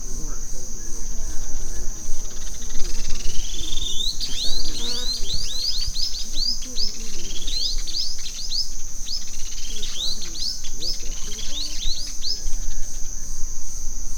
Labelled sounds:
Brown Jacamar (Brachygalba lugubris)
- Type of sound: song
- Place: Inírida, Guainía, Colombia
- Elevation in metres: 100
- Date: 2018-11-10 09:28